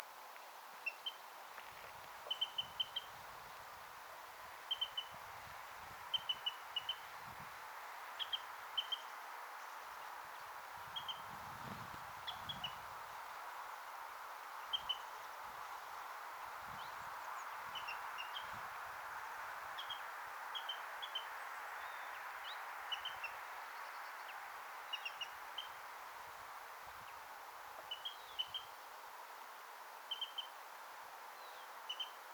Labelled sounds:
Water Rail (Rallus aquaticus)
- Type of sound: call
- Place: Gmina Władysławowo (near Wladyslawowo), Puck County, Pomeranian Voivodeship, Poland
- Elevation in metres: 0
- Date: 2021-10-09 11:28
- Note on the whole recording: HPF 1500 Hz, 12dB